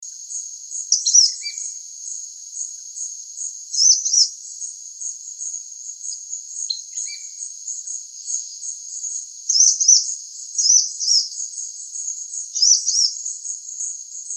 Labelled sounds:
Amani Sunbird (Hedydipna pallidigaster)
- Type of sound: song
- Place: Arabuko-Sokoke Forest, Kenya
- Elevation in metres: 60
- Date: 2009-07-02